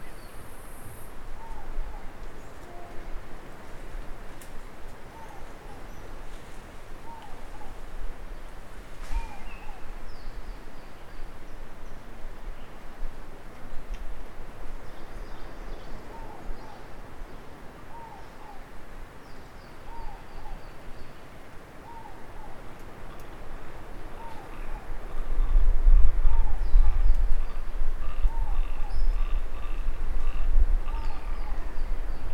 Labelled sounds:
Inca Dove (Columbina inca)
- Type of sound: song